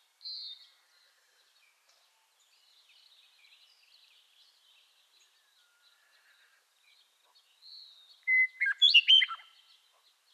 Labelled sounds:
Western Meadowlark (Sturnella neglecta)
- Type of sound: song